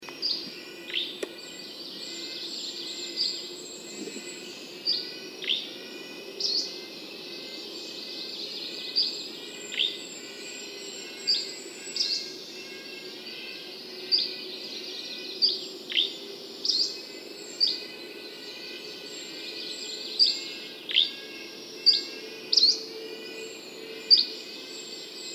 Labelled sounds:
American Dusky Flycatcher (Empidonax oberholseri)
- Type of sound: song
- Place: near Four Trees, PluNF, Plumas County, California, United States
- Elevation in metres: 1500
- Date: 2020-06-01 05:22